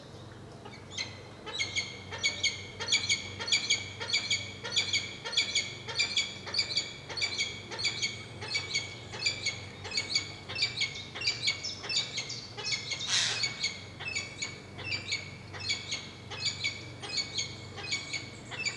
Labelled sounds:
Peregrine Falcon (Falco peregrinus)
- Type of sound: call
- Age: adult
- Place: Calvados, Normandy, France
- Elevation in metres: 20
- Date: 2024-03-19 16:46